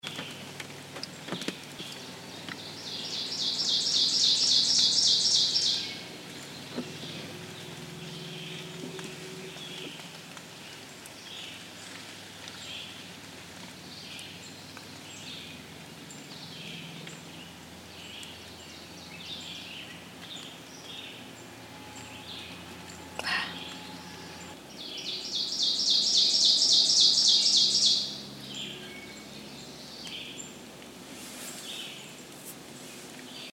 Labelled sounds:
Ovenbird (Seiurus aurocapilla)
- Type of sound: song
- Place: 3 (near Amherst), Amherst County, Virginia, United States
- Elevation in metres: 800
- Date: 2017-06-08 11:00